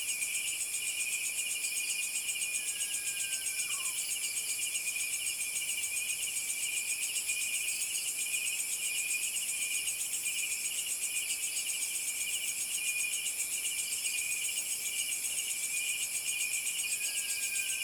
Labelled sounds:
Palawan Frogmouth (Batrachostomus chaseni)